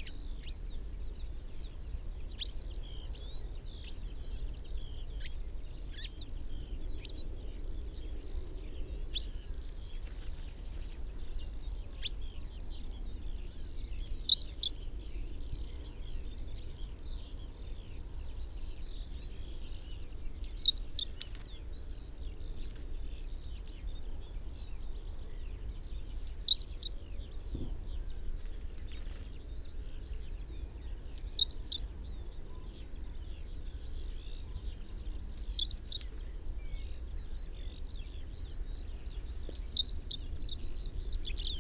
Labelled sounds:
Western Yellow Wagtail (Motacilla flava)